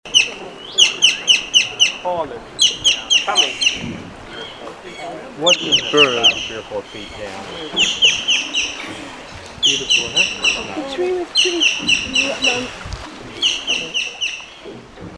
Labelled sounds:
Beach Kingfisher (Todiramphus saurophagus)
- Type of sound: call, song
- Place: Malumalu Island, Kimbe Bay, New Britain, Papua New Guinea
- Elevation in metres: 1
- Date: 2009-08-21 07:00